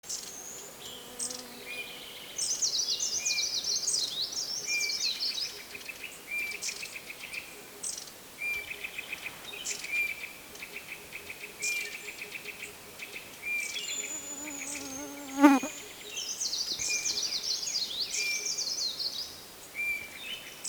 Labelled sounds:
Two-barred Warbler (Phylloscopus plumbeitarsus)
- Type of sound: song
- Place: Lazovskiy rayon, Primorskiy kray, Russian Federation
- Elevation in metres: 900
- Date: 2016-06-10 08:30